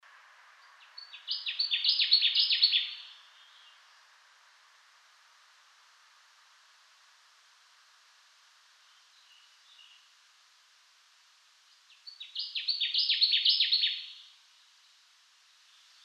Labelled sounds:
Connecticut Warbler (Oporornis agilis)
- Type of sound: song
- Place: Jackfish Lake Road, near Chetwynd, British Columbia, Canada
- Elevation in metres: 700
- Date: 2014-06-19 11:39
- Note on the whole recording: 3rd recording of this individual